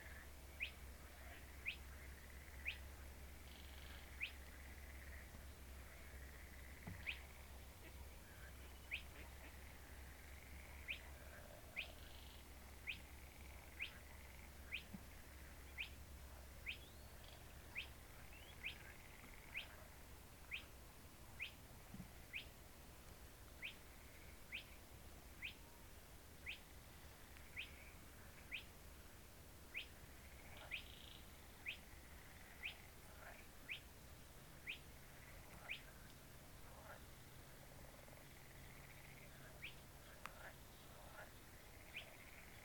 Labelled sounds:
Spotted Crake (Porzana porzana)
- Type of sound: song